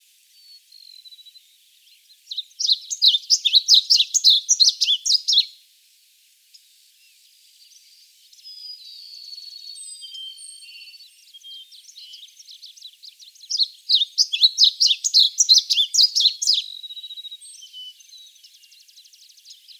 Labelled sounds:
Varied Bunting (Passerina versicolor)
- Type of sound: song
- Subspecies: dickeyae
- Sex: male
- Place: San Pedro River National Conservation Area (San Pedro House), Cochise County, Arizona, United States
- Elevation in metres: 1238
- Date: 2017-07-29 07:44
- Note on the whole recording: Male atop a 5-meter tall mesquite on a still morning. Highpass filter